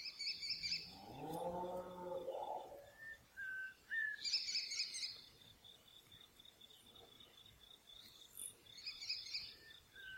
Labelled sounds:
American Kestrel (Falco sparverius)
- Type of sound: flight call